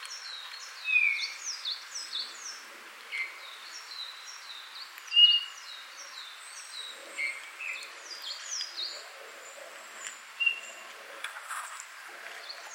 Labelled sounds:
Eurasian Bullfinch (Pyrrhula pyrrhula)
- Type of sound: call